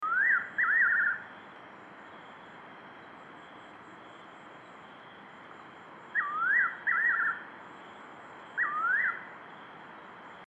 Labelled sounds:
Fiery-necked Nightjar (Caprimulgus pectoralis)
- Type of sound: song
- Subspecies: crepusculans
- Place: Bonamanzi Game Park, KwaZulu-Natal, South Africa
- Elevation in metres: 70
- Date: 2019-11-07 18:40